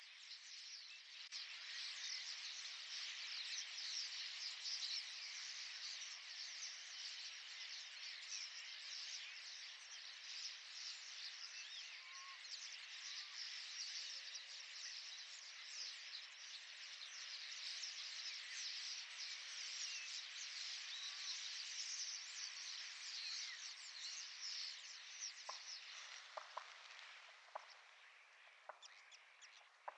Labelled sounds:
Common Starling (Sturnus vulgaris)
- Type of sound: call, flight call
- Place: LONCE (near Trignac), Loire-Atlantique, Pays de la Loire, France
- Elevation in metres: 0
- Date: 2024-01-07 08:42
- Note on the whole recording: a flock of several hundred birds